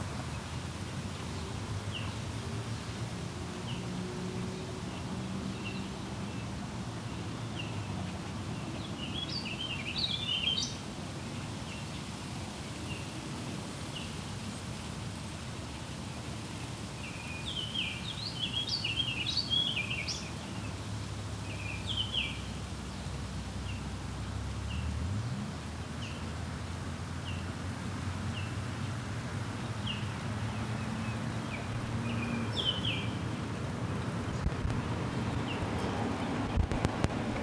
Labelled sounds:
Warbling Vireo (Vireo gilvus)
- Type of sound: song
- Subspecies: gilvus
- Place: 10 (near Bossier City), Bossier Parish, Louisiana, United States
- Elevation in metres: 50
- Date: 2015-05-31 06:33